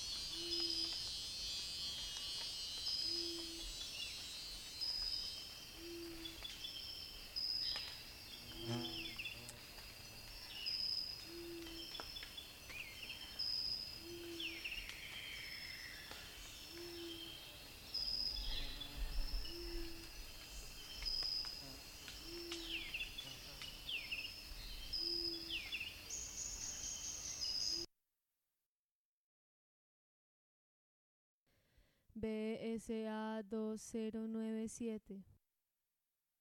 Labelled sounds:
Ruddy Quail-Dove (Geotrygon montana)